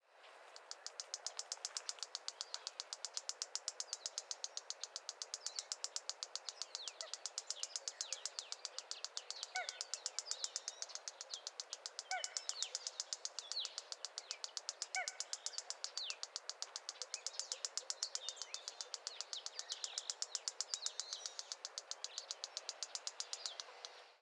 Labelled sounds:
Wren-like Rushbird (Phleocryptes melanops)
- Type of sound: call, song
- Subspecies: melanops
- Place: Estero San Sebastián, San Antonio, Región de Valparaíso, Chile
- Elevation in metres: 10
- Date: 2017-07-08 18:00
- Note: The bird was showed inside the marshes . It sang repeatedly. Later it carried material to construct its nest. I supposed that this is a territory call